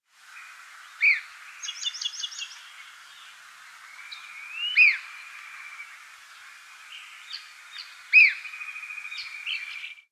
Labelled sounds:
White-crested Elaenia (Elaenia albiceps)
- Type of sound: call
- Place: Cajamarca area, Cajamarca, Peru
- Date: 2008-01-11 08:00
- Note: ID certainty 100%. (Archiv. tape 528 side A track 133 seq. A)